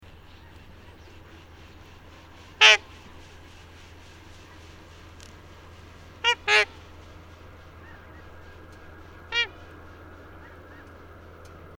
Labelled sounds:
Trumpeter Swan (Cygnus buccinator)
- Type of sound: call
- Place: Fir Island, Skagit Co., Washington, United States
- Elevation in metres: 50
- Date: 2011-12-18 09:00